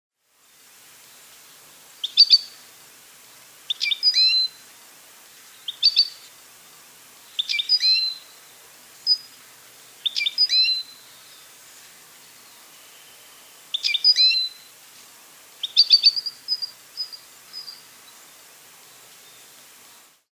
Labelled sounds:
Lawrence's Goldfinch (Spinus lawrencei)
- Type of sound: call
- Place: La Gloria Rd, San Benito County, California, United States
- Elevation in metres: 500
- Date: 2022-04-01 10:16